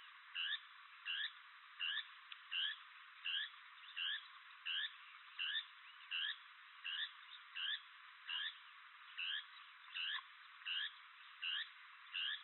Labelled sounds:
Dusky Tapaculo (Scytalopus fuscus)
- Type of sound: song